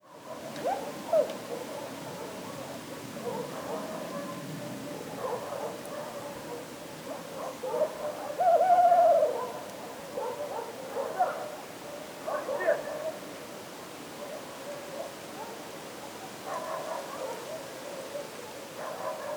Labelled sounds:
Maghreb Owl (Strix mauritanica)
- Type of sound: song
- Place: Centre de Camping, Ain Soltane, Ghardimaou, Gouvernorat de Jendouba, Tunisia
- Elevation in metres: 750
- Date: 2016-02-22 21:25